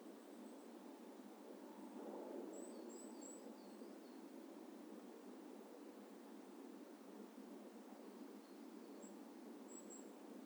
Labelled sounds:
Goldcrest (Regulus regulus)
- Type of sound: call
- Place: Bobingen / Schwettinger -in Bayern, Germany
- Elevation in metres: 516
- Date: 2020-11-02